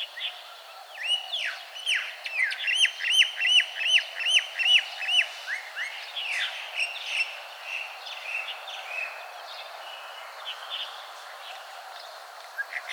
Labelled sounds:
Crested Myna (Acridotheres cristatellus)